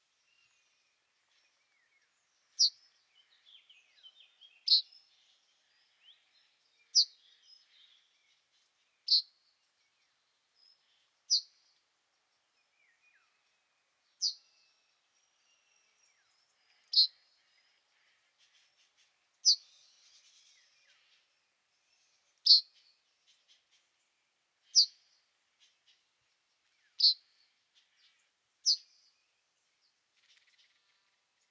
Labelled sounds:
Yellowhammer (Emberiza citrinella)
- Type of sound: call, contact calls
- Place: Arrondissement de Montbard (near Mussy-la-Fosse), Côte-d'Or, Bourgogne-Franche-Comté, France
- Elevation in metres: 240
- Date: 2023-07-13 07:30